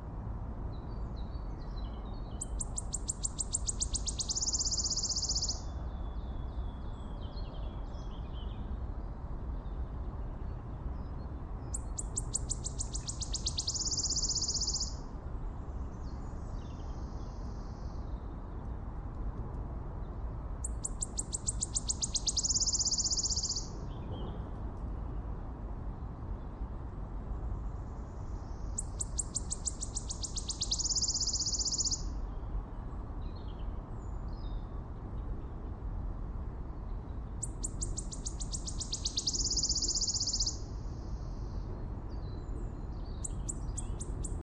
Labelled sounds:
Wood Warbler (Phylloscopus sibilatrix)